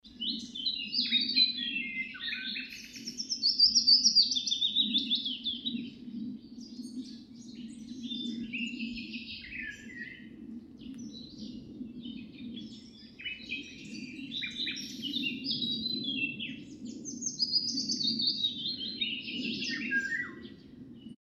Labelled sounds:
Eurasian Blackcap (Sylvia atricapilla)
- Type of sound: song
- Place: Gmina Goczałkowice-Zdrój (near Łąka), pszczyński, śląskie, Poland
- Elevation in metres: 260
- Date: 2016-06-02 07:00